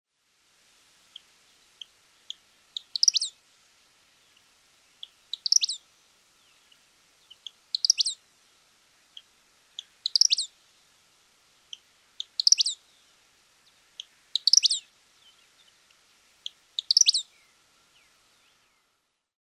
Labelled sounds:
Spot-billed Ground Tyrant (Muscisaxicola maculirostris)
- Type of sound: song
- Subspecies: niceforoi
- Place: Finca El Emporio (represa), Villa de Leyva, Boyaca, Colombia
- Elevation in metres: 2040
- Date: 2000-04-25